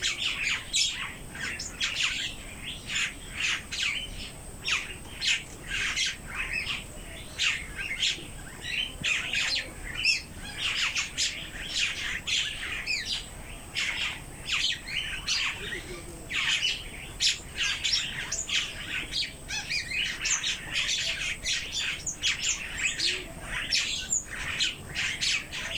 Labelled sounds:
Lesser Blue-eared Starling (Lamprotornis chloropterus)